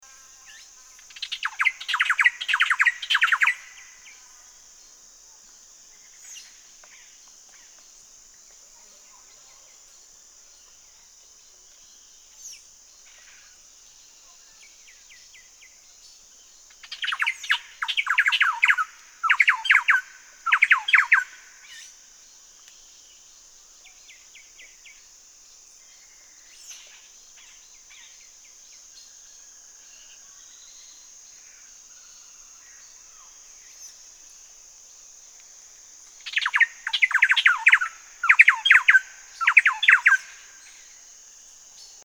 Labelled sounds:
Thrush-like Wren (Campylorhynchus turdinus)
- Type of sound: song
- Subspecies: hypostictus
- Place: Ecuador Nuevo Paraiso, Zamora-Chinchipe, Ecuador
- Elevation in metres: 940
- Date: 2011-08-14 10:00